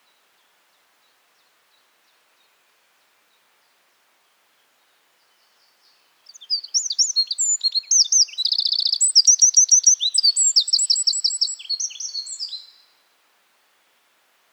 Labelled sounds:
Eurasian Wren (Troglodytes troglodytes)
- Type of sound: song